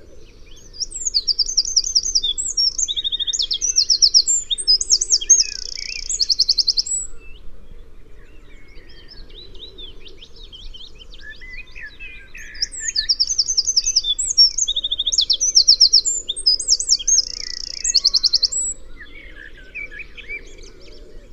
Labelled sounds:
Eurasian Wren (Troglodytes troglodytes)
- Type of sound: song